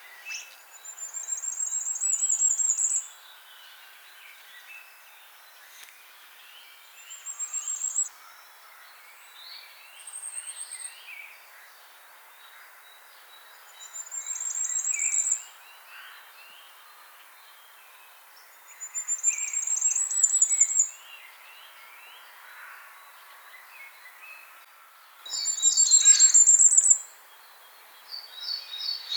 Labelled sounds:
Common Firecrest (Regulus ignicapilla)
- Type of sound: song